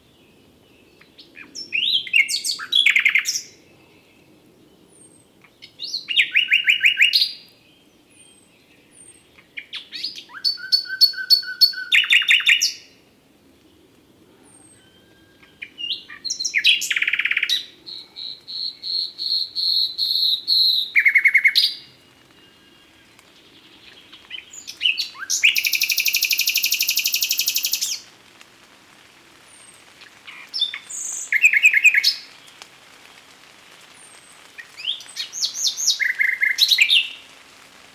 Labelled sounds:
Common Nightingale (Luscinia megarhynchos)
- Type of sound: song